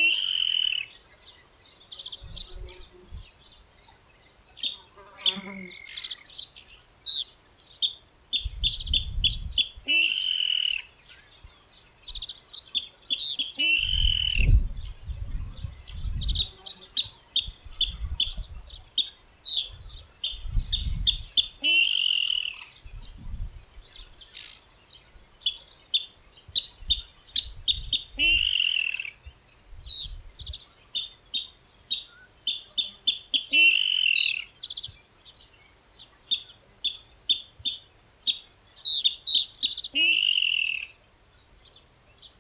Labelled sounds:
Water Rail (Rallus aquaticus)
- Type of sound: song